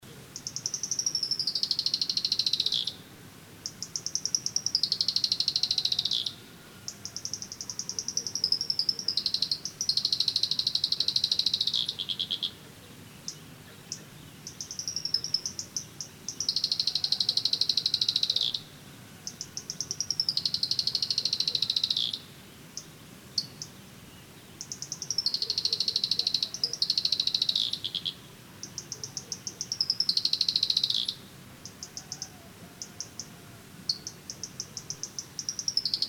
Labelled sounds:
Fork-tailed Flycatcher (Tyrannus savana)
- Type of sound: dawn song
- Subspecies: savana
- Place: Salta: Vaqueros, 12 km N Salta, Argentina
- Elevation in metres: 1300
- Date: 2012-11-02 05:30
- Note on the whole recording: From atop fairly tall garden tree